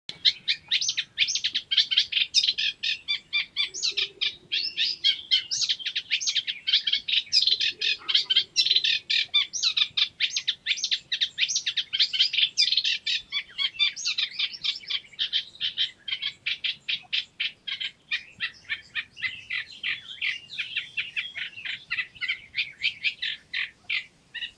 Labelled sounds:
Eurasian Reed Warbler (Acrocephalus scirpaceus)
- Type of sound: song
- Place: Dahme-Spreewald (Dolgensee), Brandenburg, Germany
- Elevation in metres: 40
- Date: 2016-06-19 08:45